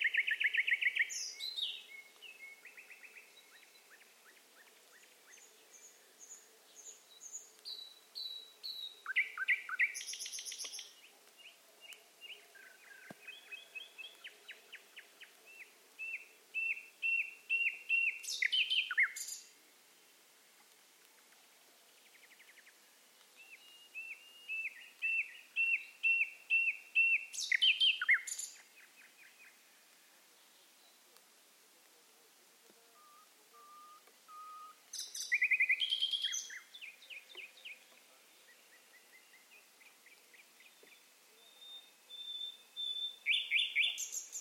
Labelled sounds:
Common Nightingale (Luscinia megarhynchos)
- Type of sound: song